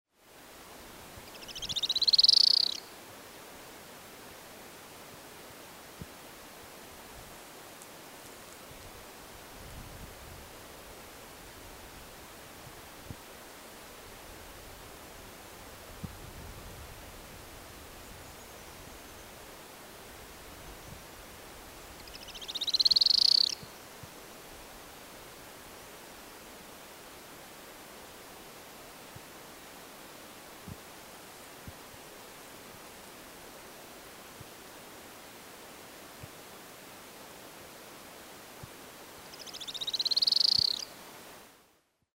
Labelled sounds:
Streak-backed Canastero (Asthenes wyatti)
- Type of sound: song
- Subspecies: aequatorialis
- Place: Hacienda Antisana, border of Pichincha & Napo provinces, Ecuador
- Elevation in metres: 3700
- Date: 2008-02-23 09:15